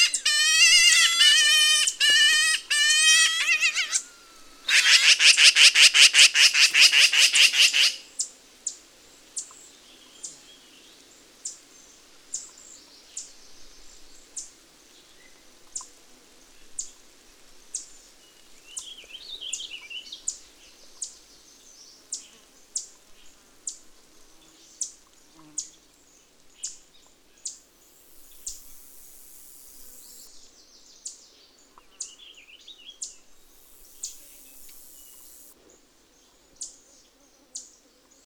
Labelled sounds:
Black-billed Magpie (Pica hudsonia)
- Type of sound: call